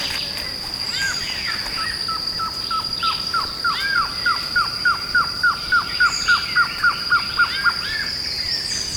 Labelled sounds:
Surucua Trogon (Trogon surrucura)
- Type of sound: song
- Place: PP Urugua-i, Misiones, Argentina
- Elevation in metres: 320
- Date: 2018-12-01 08:00